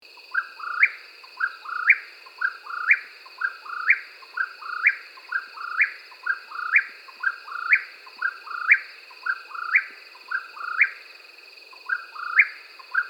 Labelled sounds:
Mexican Whip-poor-will (Antrostomus arizonae)
- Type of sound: song
- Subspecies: arizonae
- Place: Green Gulch, Big Bend National Park, Brewster Co., Texas, United States
- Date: 2009-05-17 20:30